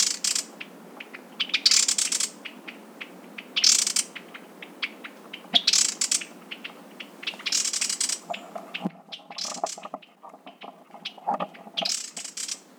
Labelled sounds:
Grey-breasted Wood Wren (Henicorhina leucophrys)
- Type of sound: alarm call